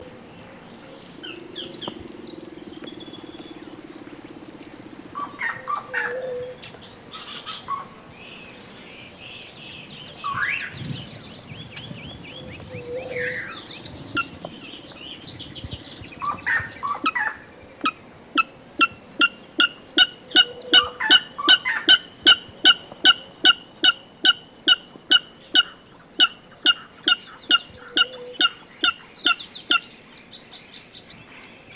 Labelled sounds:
Paint-billed Crake (Neocrex erythrops)
- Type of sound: song
- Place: Tucupita area, Delta Amac, Venezuela
- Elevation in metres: 20
- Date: 2003-08-02 17:15
- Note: ID certainty 100%. (Archiv. tape 175 side A track 29 seq. A)